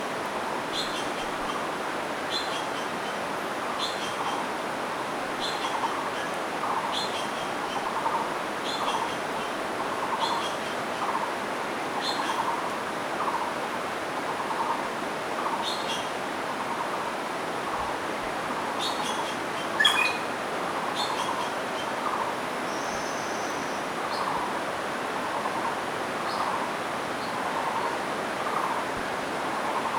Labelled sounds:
Taiwan Blue Magpie (Urocissa caerulea)
- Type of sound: call
- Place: Taiwan, New Taipei City
- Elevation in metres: 320
- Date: 2021-04-26 11:00